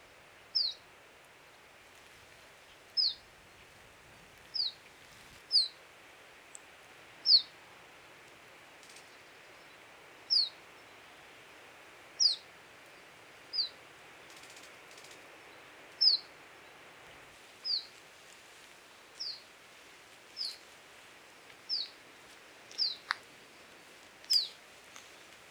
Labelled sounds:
Iberian Chiffchaff (Phylloscopus ibericus)
- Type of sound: call